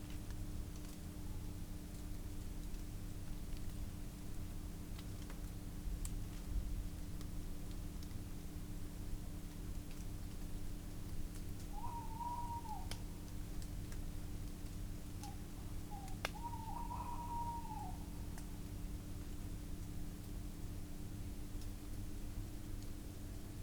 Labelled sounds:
Tawny Owl (Strix aluco)
- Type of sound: call